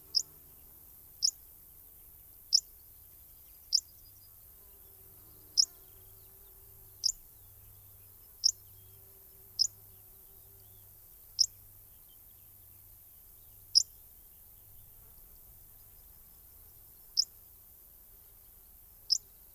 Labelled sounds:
Corn Bunting (Emberiza calandra)